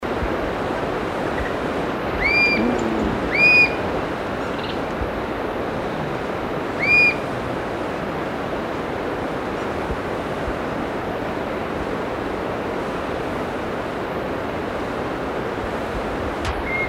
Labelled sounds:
Coppery-chested Jacamar (Galbula pastazae)
- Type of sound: call, song
- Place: Zamora-Chinchipe: Río Bombuscaro, Ecuador
- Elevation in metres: 1000
- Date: 2003-03-25 12:15